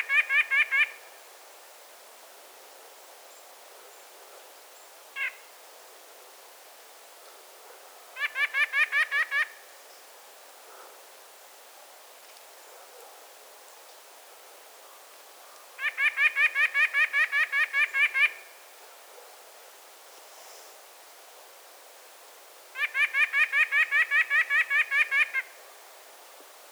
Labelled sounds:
White-breasted Nuthatch (Sitta carolinensis)
- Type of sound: song